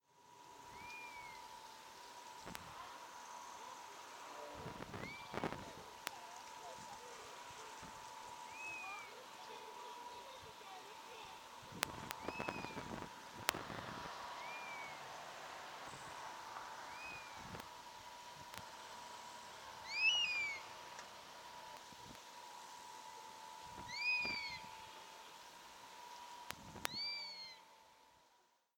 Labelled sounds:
European Honey Buzzard (Pernis apivorus)
- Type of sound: flight call
- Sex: male
- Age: adult
- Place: Cassen, Landes, Nouvelle-Aquitaine, France
- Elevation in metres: 50
- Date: 2020-08-12 12:00
- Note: just high pass filter (1200 Hz, 12db), fade in fade out, no amplification